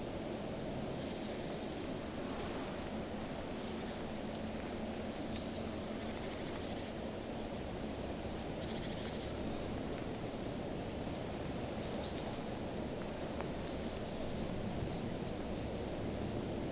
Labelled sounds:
Goldcrest (Regulus regulus)